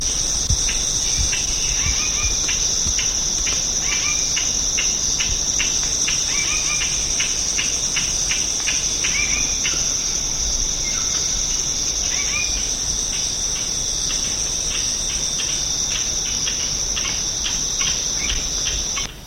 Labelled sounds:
Yellow-browed Bulbul (Acritillas indica)
- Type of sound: call
- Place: Sinharaja, Sri Lanka